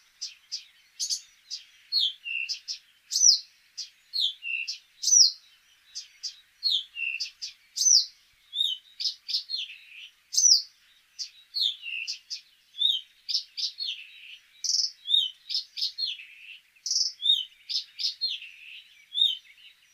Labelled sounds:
Blyth's Reed Warbler (Acrocephalus dumetorum)
- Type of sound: song